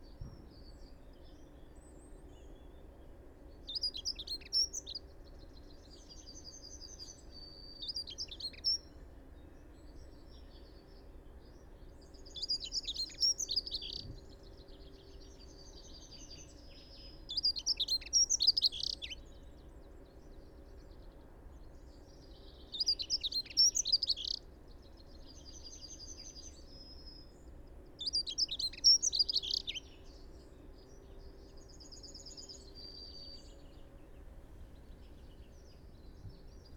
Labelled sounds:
Dunnock (Prunella modularis)
- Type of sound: song